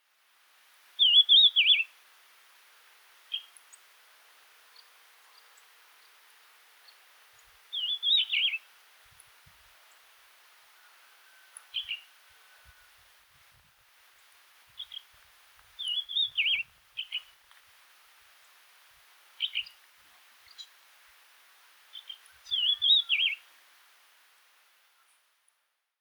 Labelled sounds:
Rusty-capped Fulvetta (Schoeniparus dubius)
- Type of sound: song
- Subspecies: genestieri
- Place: Phou Sam Soum (NE slope), Xiangkhouang, Laos
- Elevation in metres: 1900
- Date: 2021-01-20 08:30